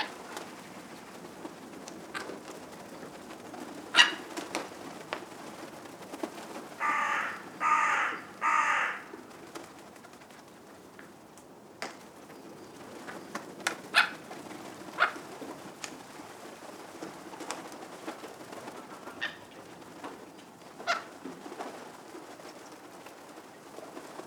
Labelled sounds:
Black-headed Gull (Chroicocephalus ridibundus)